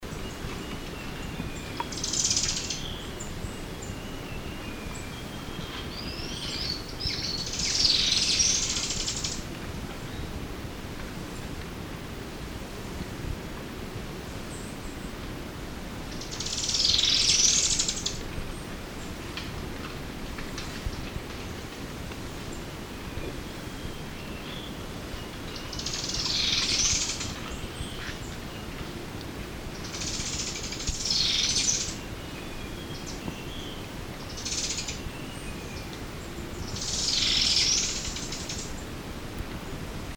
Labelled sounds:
Superciliaried Hemispingus (Thlypopsis superciliaris)
- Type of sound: call
- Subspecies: nigrifrons
- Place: Imbabura: 10 km NW Cuellaje, Cord. de Toisan, Ecuador
- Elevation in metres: 3050
- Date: 1991-09-13